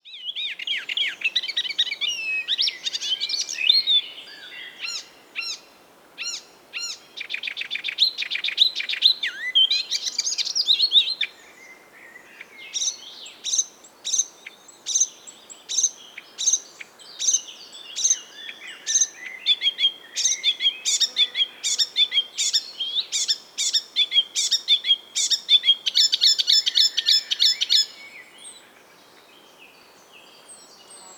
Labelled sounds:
Icterine Warbler (Hippolais icterina)
- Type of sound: song
- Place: Vartiokylänlahti, Helsinki, Uusimaa, Finland
- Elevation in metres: 0
- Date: 2022-06-26 07:47